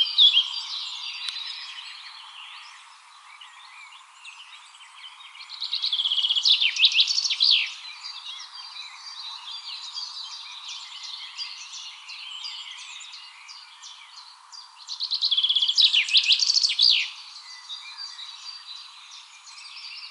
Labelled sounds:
Common Chaffinch (Fringilla coelebs)
- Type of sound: song